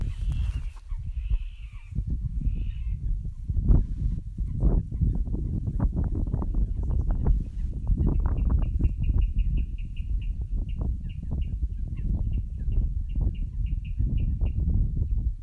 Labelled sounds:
Water Rail (Rallus aquaticus)
- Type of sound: alarm call, call
- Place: Vlădeni, Comuna Vlădeni, Județul Iași, Romania
- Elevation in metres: 50
- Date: 2018-03-15 12:00
- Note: Rallus aquaticus?